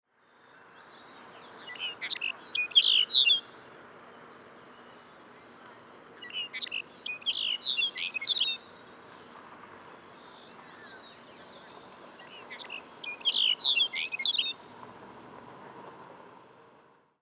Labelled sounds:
Snow Bunting (Plectrophenax nivalis)
- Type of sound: song
- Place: Barrow, North Slope Borough, Alaska, United States
- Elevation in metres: 0
- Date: 2017-06-15 05:44